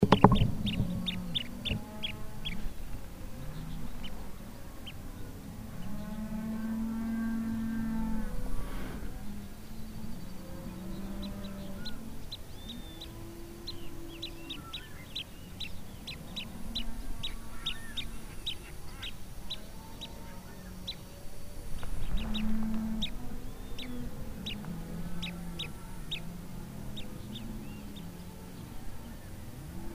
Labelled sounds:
Collared Plover (Charadrius collaris)
- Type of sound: call
- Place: Estancia La Elena, Ruta 62 y arroyo Saladillo, 25 km al W de Cayasta, departamento Garay, Santa Fe, Argentina
- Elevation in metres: 40
- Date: 2012-02-01